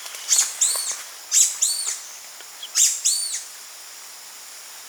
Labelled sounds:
Slaty-capped Flycatcher (Leptopogon superciliaris)
- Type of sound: call, song
- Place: Wildsumaco, 5km NW Guagua Sumaco, Napo, Ecuador
- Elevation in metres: 1400
- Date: 2012-04-03 14:30
- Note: recorded at midday in a bamboo forest